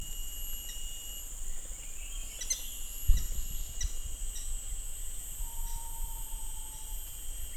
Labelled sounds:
Maroon Woodpecker (Blythipicus rubiginosus)
- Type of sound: call
- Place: Planted Forests Zone, Wildlife Buffer, Sarawak, Malaysia
- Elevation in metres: 200
- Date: 2011-04-02 08:30
- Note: Visual confirmation